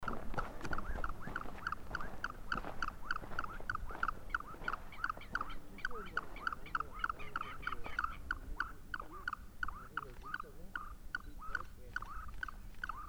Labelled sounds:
Andean Goose (Chloephaga melanoptera)
- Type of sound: alarm call
- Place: Argentina A 2 km al S de La Intermedia, Ruta 9, Jujuy, Argentina
- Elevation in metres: 3500
- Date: 2012-02-14 19:00